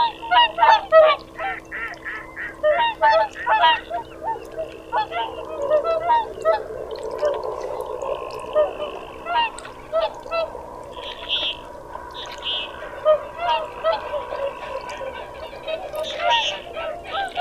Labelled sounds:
Common Goldeneye (Bucephala clangula)
- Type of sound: song